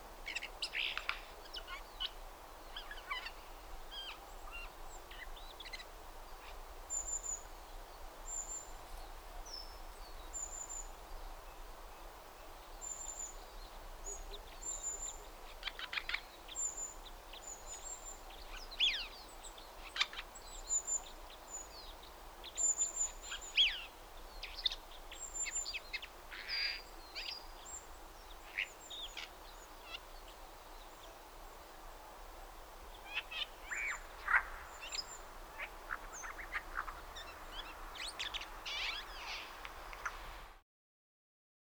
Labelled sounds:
Eurasian Jay (Garrulus glandarius)